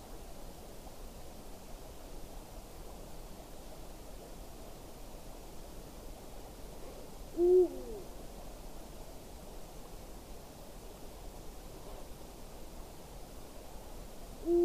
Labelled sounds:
Eurasian Eagle-Owl (Bubo bubo)